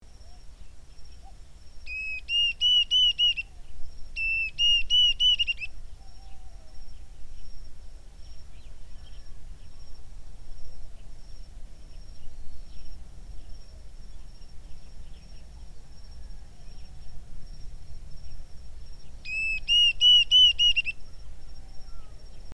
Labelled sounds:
Diederik Cuckoo (Chrysococcyx caprius)
- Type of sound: song
- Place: Bugisi, Shinyanga region, Tanzania
- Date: 2008-02-17